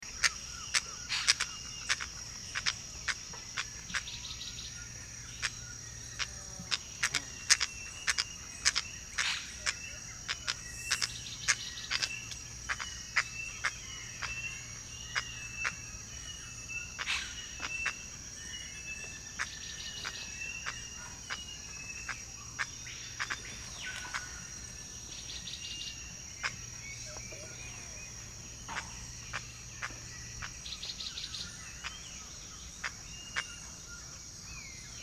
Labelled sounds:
Ivory-billed Aracari (Pteroglossus azara)
- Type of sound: call
- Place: Yasuní Research Station, Parque Nacional Yasuní, Orellana, Ecuador
- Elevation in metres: 250
- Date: 2010-08-21 06:40